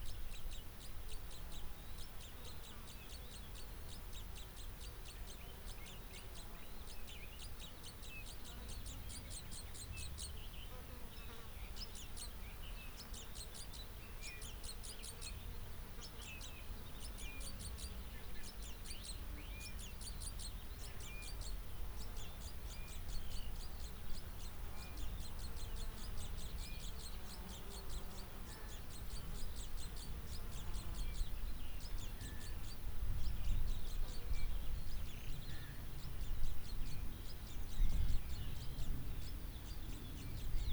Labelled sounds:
Red Crossbill (Loxia curvirostra)
- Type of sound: begging call